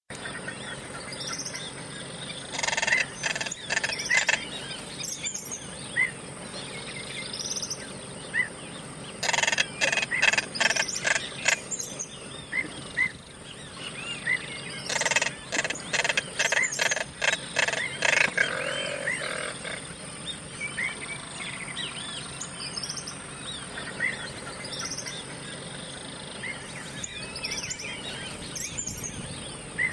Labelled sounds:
Crested Caracara (Caracara plancus)
- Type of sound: call
- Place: Llanos - Hato El Cedral, Venezuela
- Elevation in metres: 90
- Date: 2014-02-10 08:30
- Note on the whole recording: WITH MONKEYS